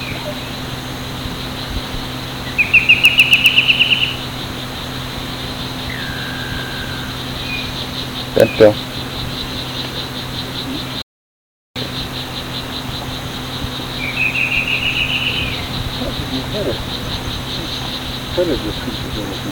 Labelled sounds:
Dusky Antbird (Cercomacroides tyrannina)
- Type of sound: song